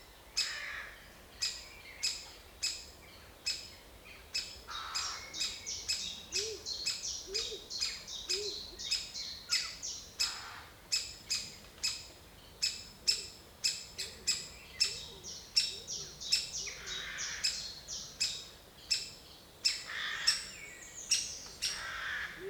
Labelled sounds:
Great Spotted Woodpecker (Dendrocopos major)